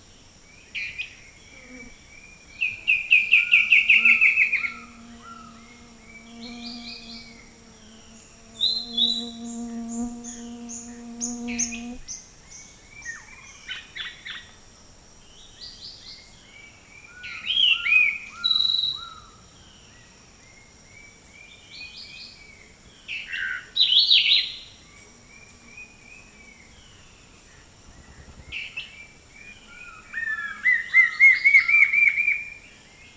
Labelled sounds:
Lawrence's Thrush (Turdus lawrencii)